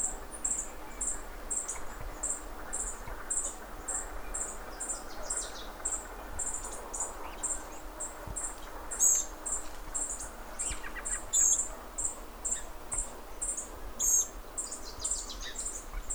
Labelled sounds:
Song Sparrow (Melospiza melodia)
- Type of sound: call
- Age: nestling
- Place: 10 km south of Mesachie Lake, Vancouver Island, BC, Canada
- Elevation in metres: 10
- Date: 2012-08-02 06:30